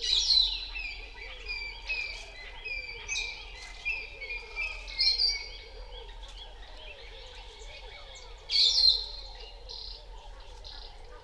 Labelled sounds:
Meyer's Parrot (Poicephalus meyeri)
- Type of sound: call